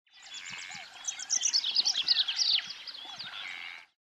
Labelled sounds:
White-bellied Canary (Crithagra dorsostriata)
- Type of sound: song
- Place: South of Yabello, Ethiopia
- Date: 2015-12-15 8:30